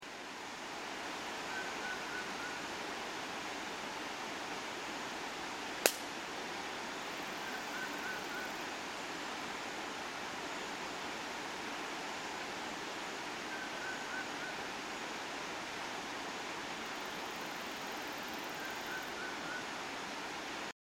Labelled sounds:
Central American Pygmy Owl (Glaucidium griseiceps)
- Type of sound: song
- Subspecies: griseiceps
- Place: Río Santiago Nature Resort, Masica, Atlántida, Honduras
- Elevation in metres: 160
- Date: 2014-01-01 11:00
- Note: Calling in late morning (close to 11 am). At first, gave just 2 notes, then 3, then 4 and finally five notes. Not seen. This is a small portion of a much longer song bout from a distant bird, singing from mature rainforest on a mountainside. In this portion, the bird gives 4 notes per phrase